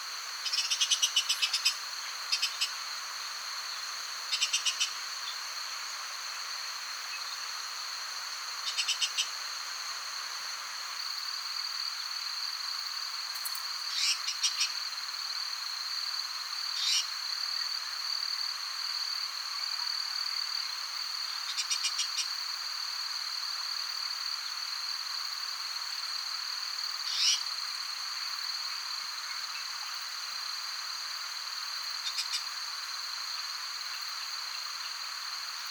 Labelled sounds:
Yellow-eyed Black Flycatcher (Melaenornis ardesiacus)